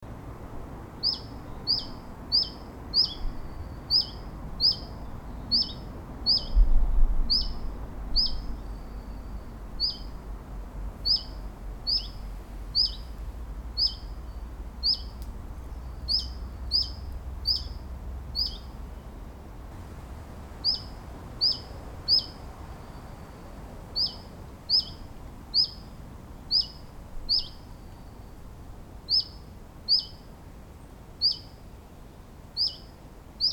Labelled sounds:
Common Chiffchaff (Phylloscopus collybita)
- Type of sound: 'sweeoo' call, call
- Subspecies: collybita
- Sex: female
- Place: Malvern Hills District (near Little Malvern), Worcestershire, England, United Kingdom
- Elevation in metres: 200
- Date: 2017-04-14 17:30
- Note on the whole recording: ‘sweeoo’ calling female (no song heard in 1.5hrs)